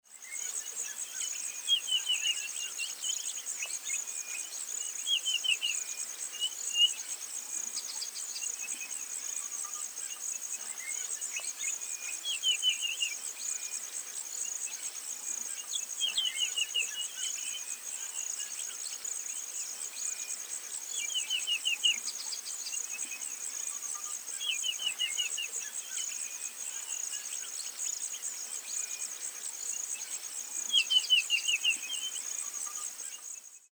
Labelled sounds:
Whistling Cisticola (Cisticola lateralis)
- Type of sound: song
- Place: Ntoroko, Ntoroko, Western Region, Uganda
- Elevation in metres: 650
- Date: 2015-03-06 16:44
- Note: Habitat: shrubland, acacia savanna